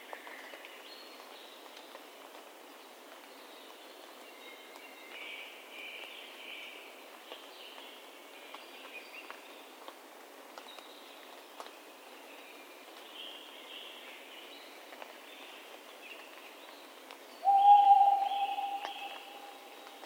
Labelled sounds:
Tawny Owl (Strix aluco)
- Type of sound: song